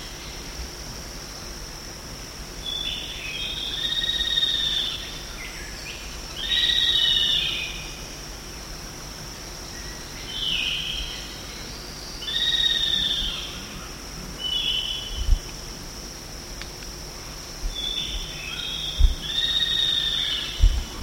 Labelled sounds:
Cinnamon-banded Kingfisher (Todiramphus australasia)
- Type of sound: song